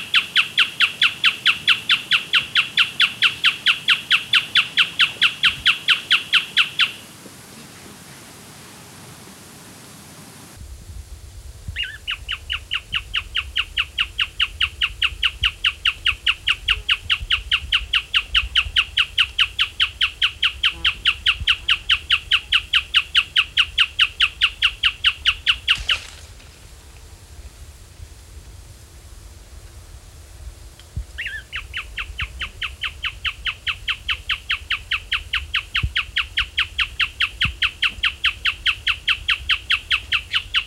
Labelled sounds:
Magdalena Tapaculo (Scytalopus rodriguezi)
- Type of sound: song